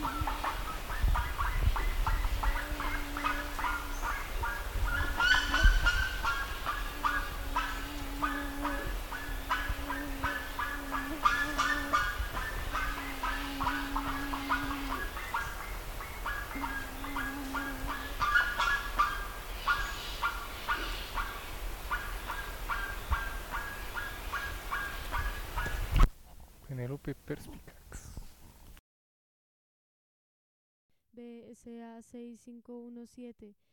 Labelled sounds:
Cauca Guan (Penelope perspicax)